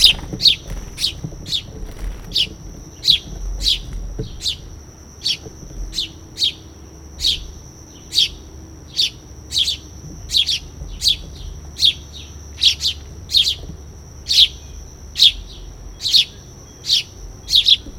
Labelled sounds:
House Sparrow (Passer domesticus)